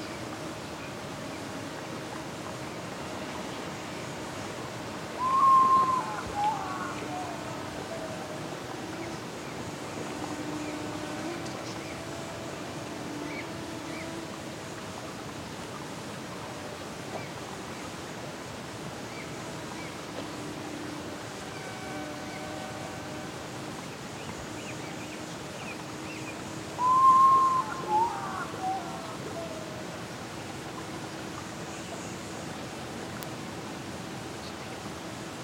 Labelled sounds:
Common Potoo (Nyctibius griseus)
- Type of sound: song